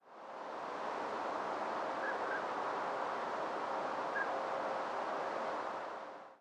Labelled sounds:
Northern Pintail (Anas acuta)
- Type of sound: nocturnal flight call
- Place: Tartu, Tartu City, Tartu maakond, Estonia
- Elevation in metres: 70
- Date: 2022-04-26 23:00